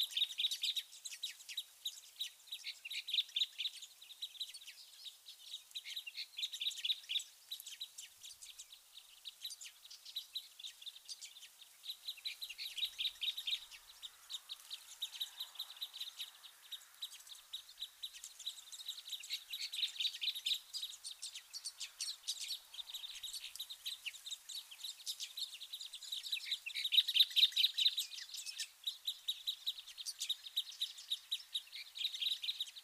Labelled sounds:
Red Crossbill (Loxia curvirostra)